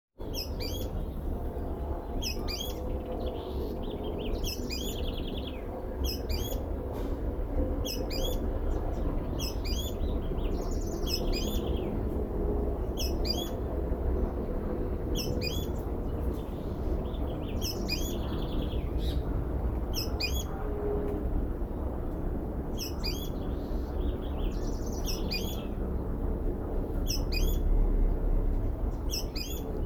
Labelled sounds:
Sooty-fronted Spinetail (Synallaxis frontalis)
- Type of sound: call
- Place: Posadas, Capital, Misiónes, Argentina
- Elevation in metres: 130
- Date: 2015-08-05 09:00